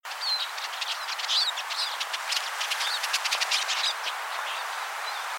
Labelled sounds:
Eurasian Siskin (Spinus spinus)
- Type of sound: flight call
- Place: Gedser, Kroghage, Denmark
- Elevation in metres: 3
- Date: 2017-11-04 07:43
- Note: Call of birds (flock) on migration. Filtering option 'high pass' used in Audacity. In addition, a volume increase applied